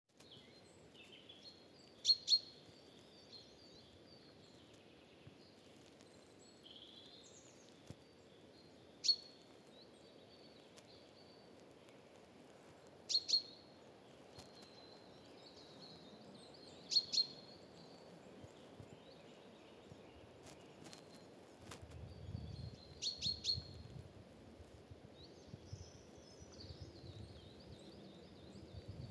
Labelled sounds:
Common Chaffinch (Fringilla coelebs)
- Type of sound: call
- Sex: female
- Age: adult
- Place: San Giovanni in Fiore, Province of Cosenza, Calabria, Italy
- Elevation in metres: 1500
- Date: 2024-04-05 16:25